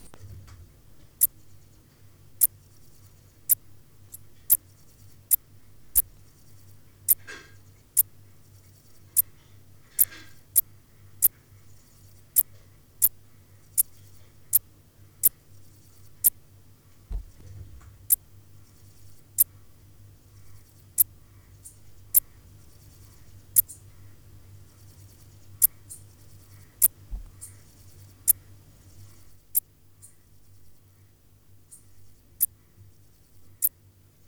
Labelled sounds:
Cyclades Marbled Bush-cricket (Eupholidoptera kykladica)
- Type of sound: calling song
- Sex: male
- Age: adult
- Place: Kikladhes: Andros, north of Vourkoti (24° 52' E, 37° 52' N), coll. K.-G. Heller, M. Volleth, location: loc_HEL03015, Greece
- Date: 2005-08-12 16:00
- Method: studio recording
- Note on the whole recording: original filename: EUKY0307.wav